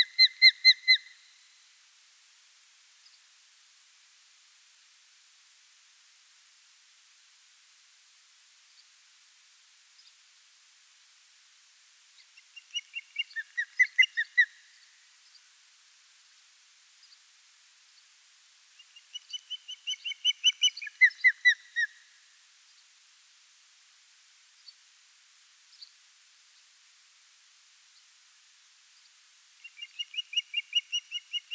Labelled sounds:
Western Osprey (Pandion haliaetus)
- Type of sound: call